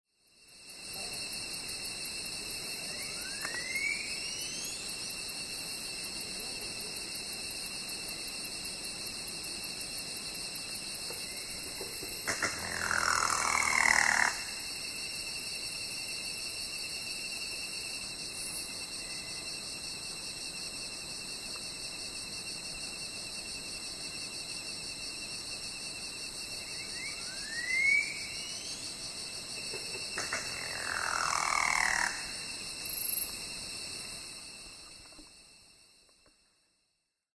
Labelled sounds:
Highland Guan (Penelopina nigra)
- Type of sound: call
- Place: Montaña La Estrechura o Crudeza, Guata, Olancho, Honduras
- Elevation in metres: 1400
- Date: 2013-05-03 18:30